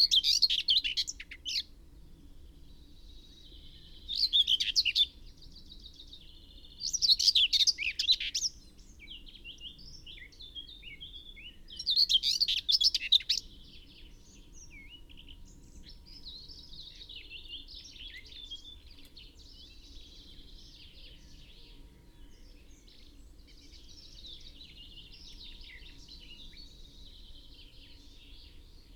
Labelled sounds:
Common Whitethroat (Curruca communis)
- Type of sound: song